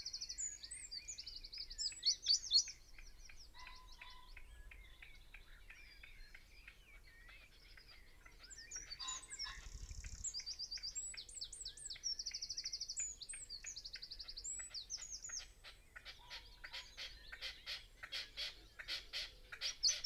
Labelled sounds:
Willow Warbler (Phylloscopus trochilus)
- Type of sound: song